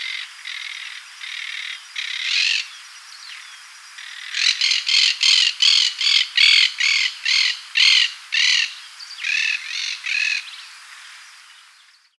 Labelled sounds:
Monk Parakeet (Myiopsitta monachus)
- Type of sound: call